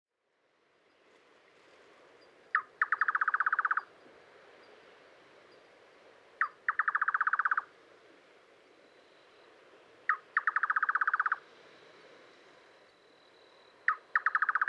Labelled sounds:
Madagascar Nightjar (Caprimulgus madagascariensis)
- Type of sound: song
- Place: Anakao Ocean Lodge, Madagascar
- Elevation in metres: 10
- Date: 2015-11-07 03:14